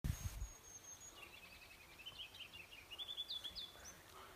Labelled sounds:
Ruby-crowned Kinglet (Corthylio calendula)
- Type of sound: song
- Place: Grassy Lake Reservoir Campsite, United States
- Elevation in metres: 2200
- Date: 2017-07-03 11:00